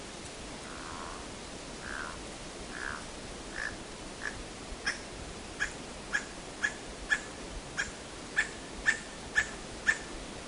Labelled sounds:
Emerald Toucanet (Aulacorhynchus prasinus)
- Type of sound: begging call
- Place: Reserva El Jaguar, Jinotega, Nicaragua
- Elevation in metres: 1300
- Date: 2014-03-14 12:30